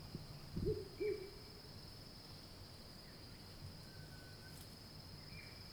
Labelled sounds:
Vanuatu Imperial Pigeon (Ducula bakeri)
- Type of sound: call
- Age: adult
- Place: Espiritu Santo (near Nokowula), Sanma Province, Vanuatu
- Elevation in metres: 1300
- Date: 2021-08-26 9:27